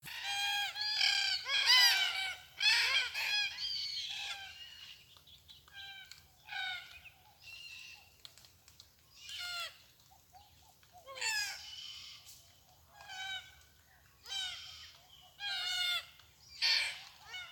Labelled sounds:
Red-tailed Black Cockatoo (Calyptorhynchus banksii)
- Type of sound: call
- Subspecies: banksii
- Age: adult
- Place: Lee Point, Darwin Municipality, Northern Territory, Australia
- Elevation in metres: 10
- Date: 2021-07-22 09:24
- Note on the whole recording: calls from feeding flock